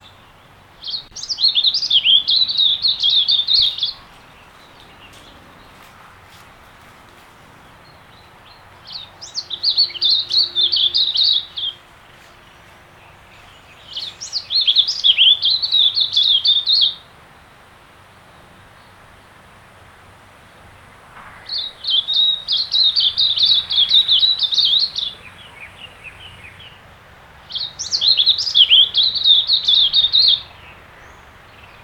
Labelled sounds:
Silvereye (Zosterops lateralis)
- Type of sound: song
- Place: Kyeemagh, Rockdale City Council, New South Wales, Australia
- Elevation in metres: 0
- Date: 2016-12-12 13:30